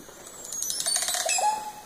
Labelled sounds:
Olive Oropendola (Psarocolius bifasciatus)
- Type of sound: song
- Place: Cristalino Jungle Lodge, MT, Brazil
- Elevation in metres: 260
- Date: 2017-08-07 08:00